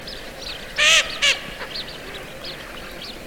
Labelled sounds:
Mallard (Anas platyrhynchos)
- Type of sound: call
- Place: Sequoyah NWR, OK, United States
- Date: 1998-03-20 07:00
- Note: ID certainty 100%. (Archiv. tape 75 side A track 30 seq. A)